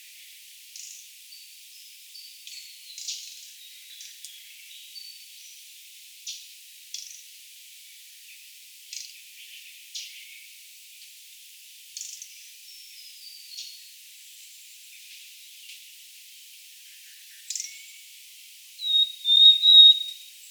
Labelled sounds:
Swynnerton's Robin (Swynnertonia swynnertoni)
- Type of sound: song
- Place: Suni camp, Chita Forest, southern Udzungwa Scarp, Tanzania
- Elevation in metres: 1502
- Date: 2019-07-14 07:10